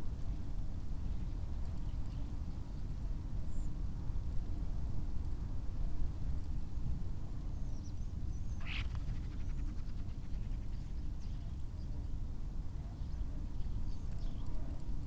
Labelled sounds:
Common Starling (Sturnus vulgaris)